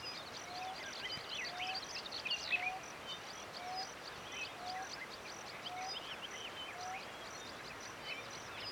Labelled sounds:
Red-chested Flufftail (Sarothrura rufa)
- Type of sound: song
- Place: Cathkin Estate, KwaZulu-Natal, South Africa
- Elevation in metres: 1300
- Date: 2016-12-28 06:30
- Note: A bird calling from tall grass and bracken along a stream in hilly grassland